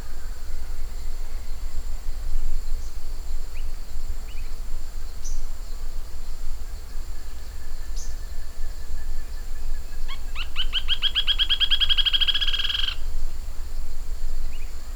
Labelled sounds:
Cinereous-breasted Spinetail (Synallaxis hypospodia)
- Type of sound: song